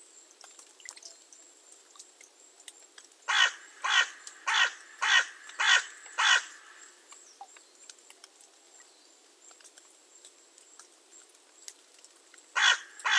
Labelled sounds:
Hooded Crow (Corvus cornix)
- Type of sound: call